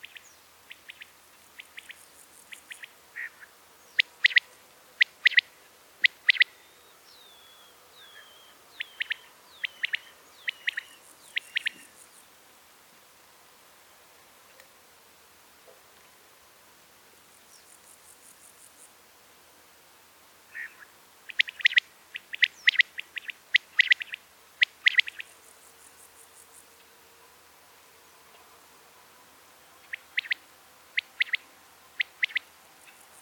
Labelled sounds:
Common Quail (Coturnix coturnix)
- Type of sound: song